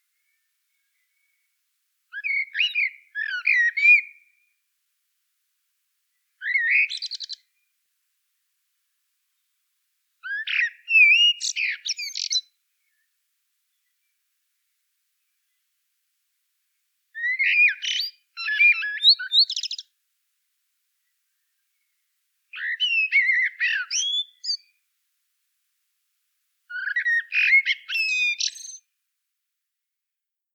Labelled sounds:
Common Blackbird (Turdus merula)
- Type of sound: song